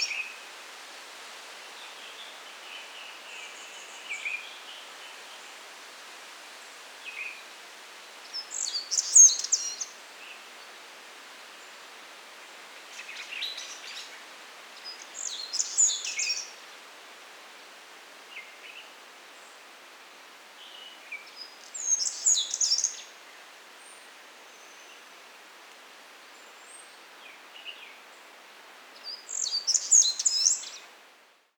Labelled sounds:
Reunion Stonechat (Saxicola tectes)
- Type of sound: song